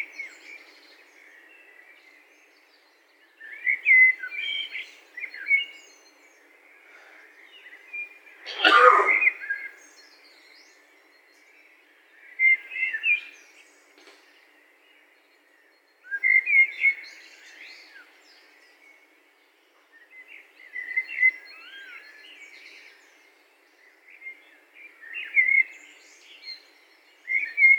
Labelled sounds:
Common Blackbird (Turdus merula)
- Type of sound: song